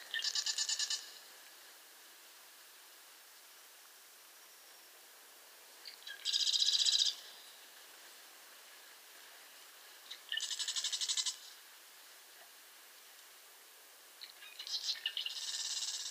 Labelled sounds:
Marsh Wren (Cistothorus palustris)
- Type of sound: song